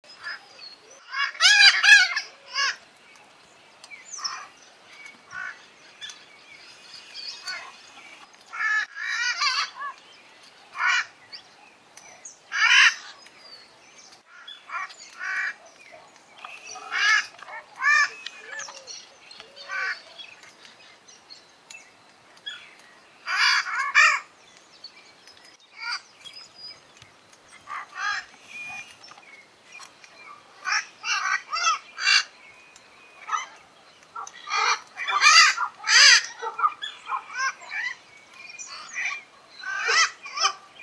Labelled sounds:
Red-shouldered Macaw (Diopsittaca nobilis)
- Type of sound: song
- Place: Reserva do Setor Sítio de Recreio Caraíbas-Goiânia, Goiás, Brazil
- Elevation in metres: 750
- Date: 2018-11-07 16:45